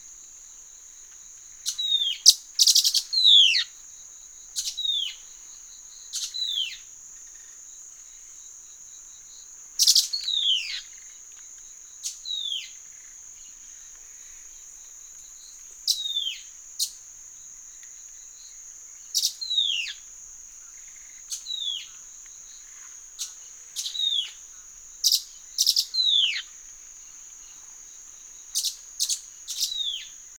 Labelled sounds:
Spot-winged Antbird (Myrmelastes leucostigma)
- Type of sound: call